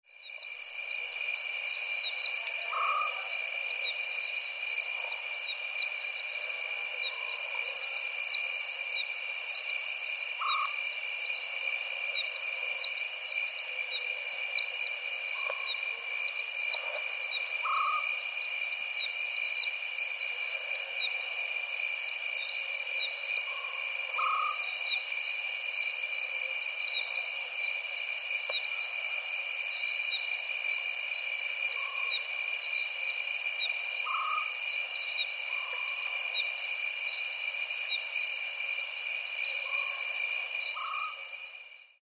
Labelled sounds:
Arabian Scops Owl (Otus pamelae)
- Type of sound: call
- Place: Wadi Darbat, Dhofar, Oman
- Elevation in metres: 280
- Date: 2014-01-03 16:10